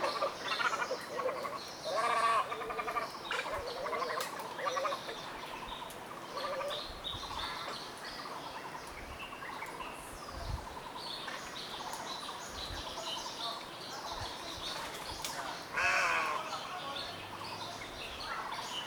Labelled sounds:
Little Egret (Egretta garzetta)
- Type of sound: call